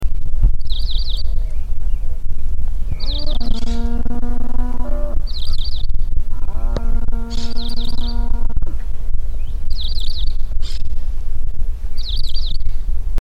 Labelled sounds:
Many-colored Chaco Finch (Saltatricula multicolor)
- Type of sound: song
- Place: Ichu Cruz, Cordoba, Argentina
- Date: 2004-11-24 17:00